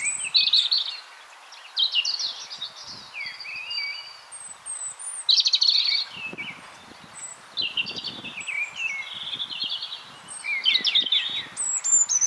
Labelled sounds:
European Robin (Erithacus rubecula)
- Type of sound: song